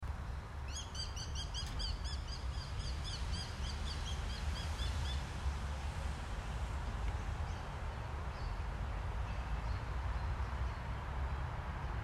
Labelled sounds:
Collared Sparrowhawk (Accipiter cirrocephalus)
- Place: Coburg North, City of Moreland, Victoria, Australia
- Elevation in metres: 50
- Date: 2022-01-12 07:20
- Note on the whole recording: At least two birds calling, one of them whilst chasing off an Australian Magpie